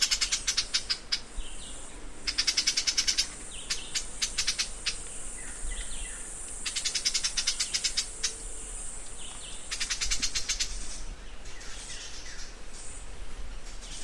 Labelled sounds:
Long-billed Wren (Cantorchilus longirostris)